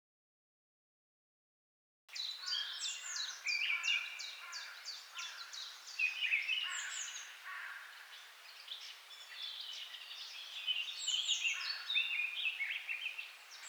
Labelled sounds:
Mistle Thrush (Turdus viscivorus)
- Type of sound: song
- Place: Hagenheimer Wald Süd (near Hofstetten), Landsberg, Oberbayern, Bayern, Germany
- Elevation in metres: 700
- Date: 2018-05-24 11:05